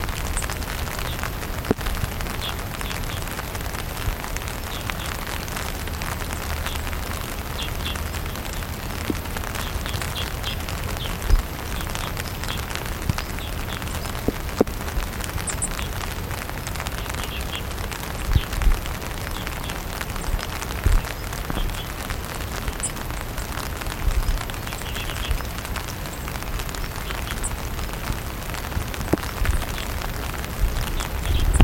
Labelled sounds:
Black-faced Bunting (Emberiza spodocephala)
- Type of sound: call
- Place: 德心宮, Taiwan
- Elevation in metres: 20
- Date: 2022-11-07 09:07